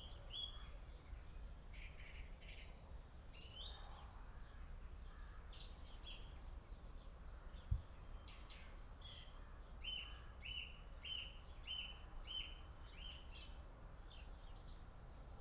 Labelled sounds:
Dunnock (Prunella modularis)